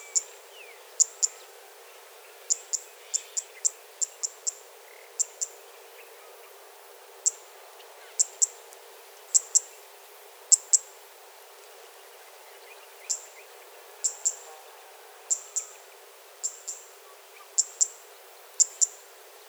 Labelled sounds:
Zitting Cisticola (Cisticola juncidis)
- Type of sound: flight call